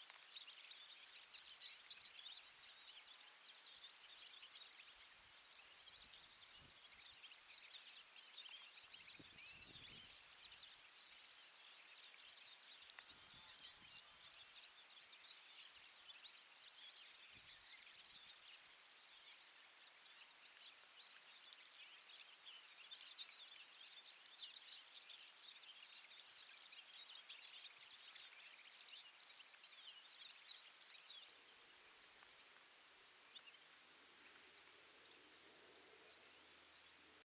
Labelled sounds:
Atlantic Canary (Serinus canaria)